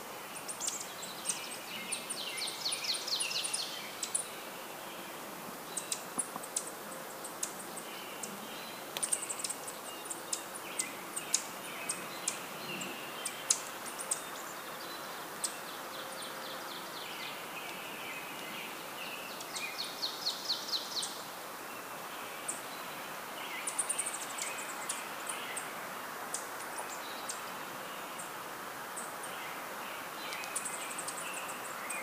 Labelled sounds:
Ovenbird (Seiurus aurocapilla)
- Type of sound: call